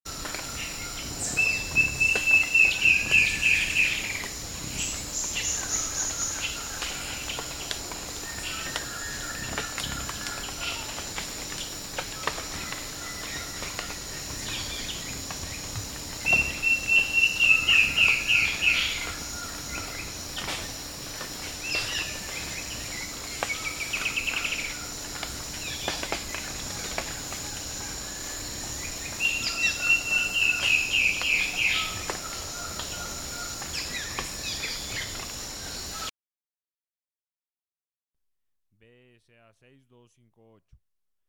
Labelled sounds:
Guianan Warbling Antbird (Hypocnemis cantator)
- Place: PNN Chiribiquete, cunaré- Amú, Colombia
- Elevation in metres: 350
- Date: 2001-01-02